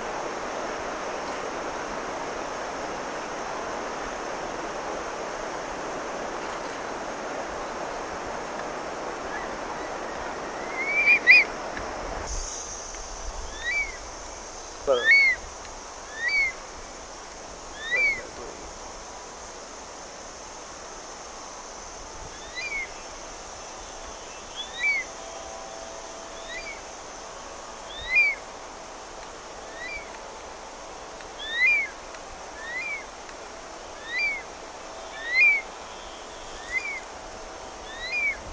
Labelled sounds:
Crested Serpent Eagle (Spilornis cheela)